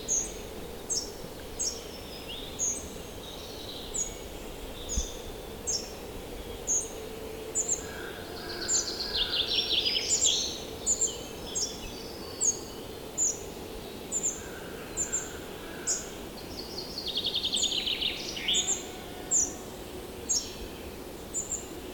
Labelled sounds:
Spotted Flycatcher (Muscicapa striata)
- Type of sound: song
- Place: Kalmthout, Antwerpen, Vlaanderen, Belgium
- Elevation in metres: 40
- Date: 2018-05-26 00:00